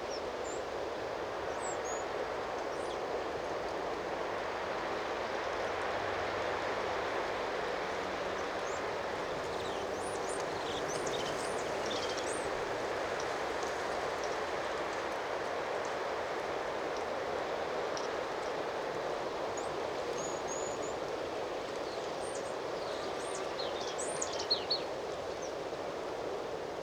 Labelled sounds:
European Crested Tit (Lophophanes cristatus)